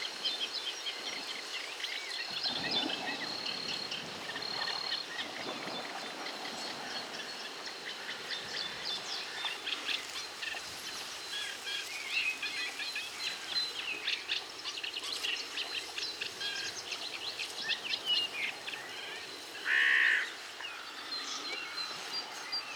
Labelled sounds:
Eurasian Reed Warbler (Acrocephalus scirpaceus)
- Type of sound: song